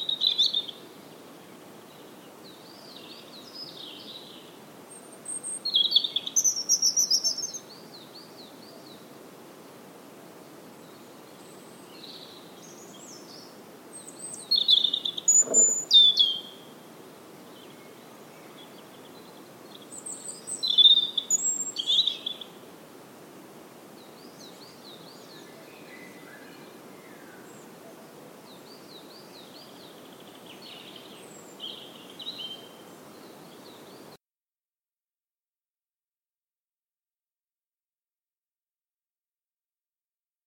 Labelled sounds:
European Robin (Erithacus rubecula)
- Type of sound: song